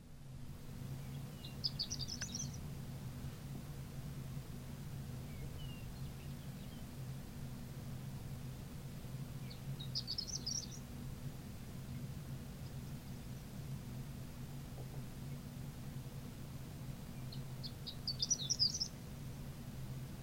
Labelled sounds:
Horned Lark (Eremophila alpestris)
- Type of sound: song
- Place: Kevin Rim, Toole County, Montana, United States
- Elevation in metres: 1200
- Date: 2015-04-08 08:04